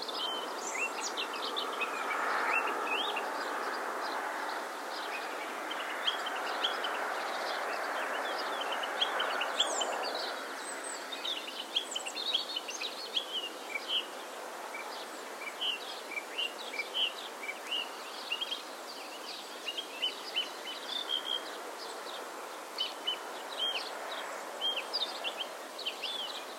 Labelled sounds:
Eurasian Blackcap (Sylvia atricapilla)